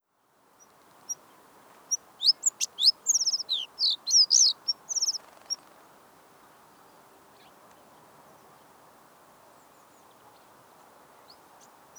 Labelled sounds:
European Stonechat (Saxicola rubicola)
- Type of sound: alarm call, call, song
- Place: León (near Cembranos), León, Castilla y León, Spain
- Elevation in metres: 800
- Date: 2024-02-17 10:00